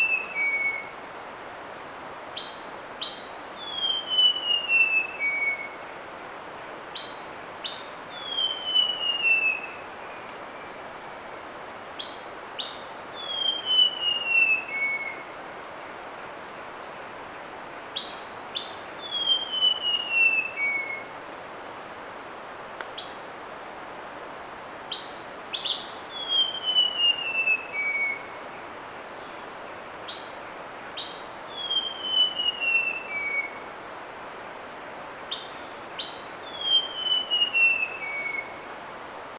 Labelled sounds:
Moustached Babbler (Malacopteron magnirostre)